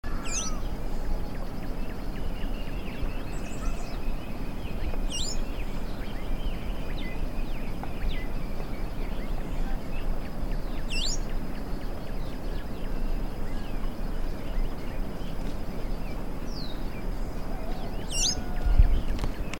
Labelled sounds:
Blue-grey Tanager (Thraupis episcopus)
- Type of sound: call
- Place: trail to Q.Shambo, Zona Reservada Laquipampa, Ferrenafe, Lambayeque, Peru
- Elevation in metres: 1100
- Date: 2006-02-15 8:15